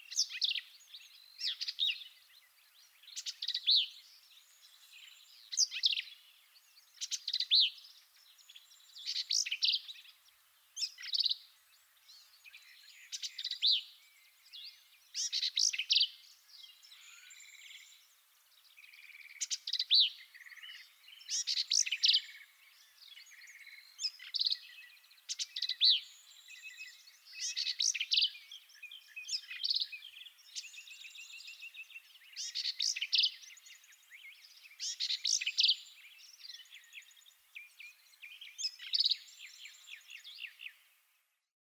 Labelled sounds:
Black-capped Vireo (Vireo atricapilla)
- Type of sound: song